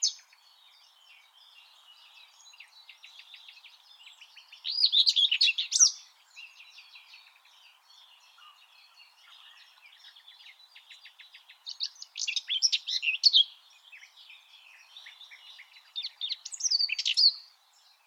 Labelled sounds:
Common Whitethroat (Curruca communis)
- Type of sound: song